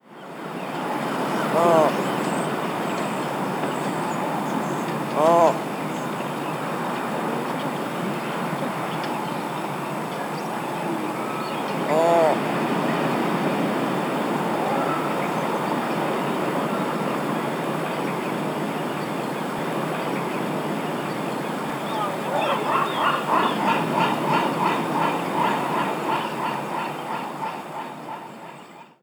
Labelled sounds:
Western Gull (Larus occidentalis)
- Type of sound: call
- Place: Cayucos, San Luis Obispo County, California, United States
- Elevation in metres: 10
- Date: 2017-08-15 18:56
- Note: This Western Gull was sitting on top of a telephone pole, making low nasal calls. A second Western Gull calls at the end, in the distance. I filtered out the lowest of the high frequency sounds created by the power lines